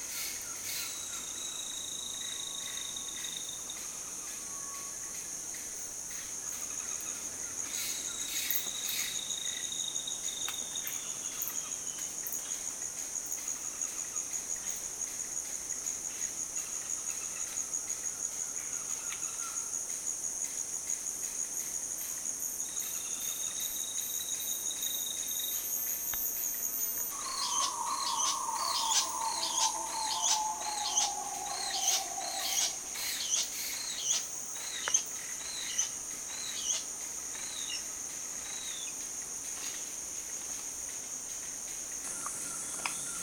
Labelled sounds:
Rufous-necked Puffbird (Malacoptila rufa)